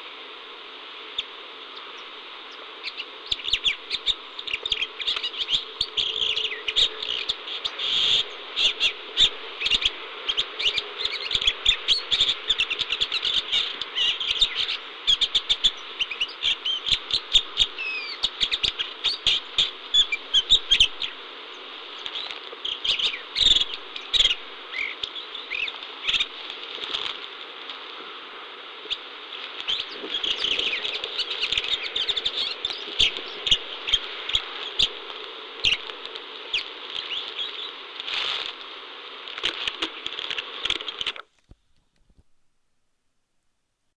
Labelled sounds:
Marsh Warbler (Acrocephalus palustris)
- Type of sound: warble